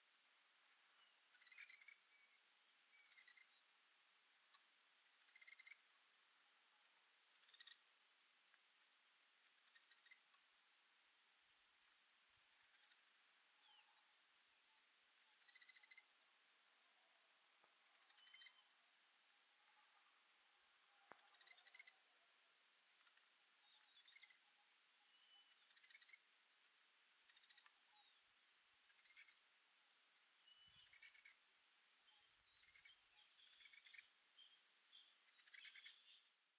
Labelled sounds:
Little Grey Woodpecker (Dendropicos elachus)
- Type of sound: call